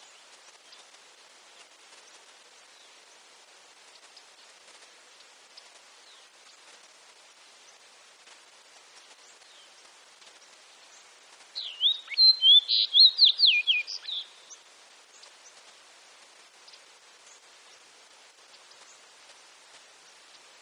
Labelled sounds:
Red Fox Sparrow (Passerella iliaca)